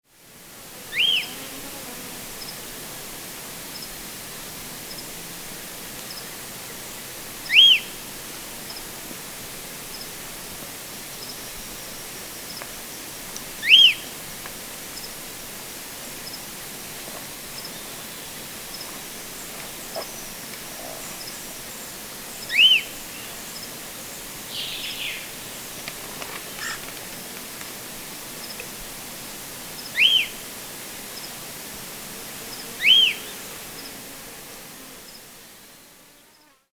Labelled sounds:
Lesser Elaenia (Elaenia chiriquensis)
- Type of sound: canto
- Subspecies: albivertex
- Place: Reserva da SAVE, Brazil
- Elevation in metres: 760
- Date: 2018-04-03 06:40